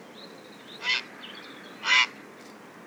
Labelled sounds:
Grey Heron (Ardea cinerea)
- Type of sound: call
- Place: Daviaud, l'Espérance, France
- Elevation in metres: 0
- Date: 2022-04-22 18:06